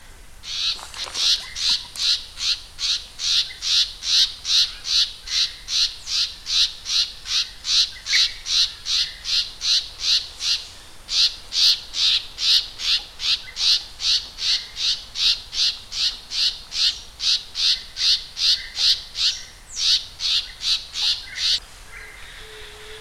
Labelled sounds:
Golden Vireo (Vireo hypochryseus)
- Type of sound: call
- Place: Barranca el Choncho, Jalisco, Mexico
- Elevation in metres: 200
- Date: 2002-03-28 17:30
- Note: ID certainty 100%. (Archiv. tape 143 side B track 17 seq. A)